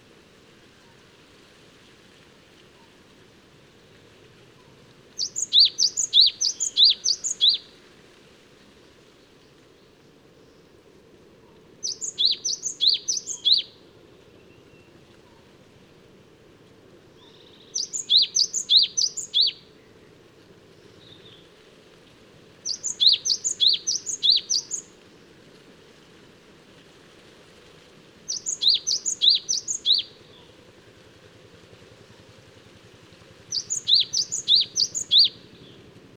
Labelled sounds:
Japanese Tit (Parus minor)